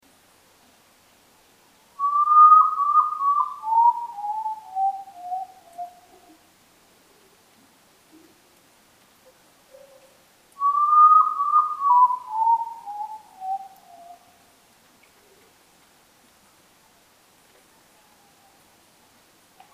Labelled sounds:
Common Potoo (Nyctibius griseus)
- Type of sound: song
- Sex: male
- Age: adult
- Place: Mindo, Pichincha, Ecuador
- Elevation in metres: 2050
- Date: 2020-03-10 05:30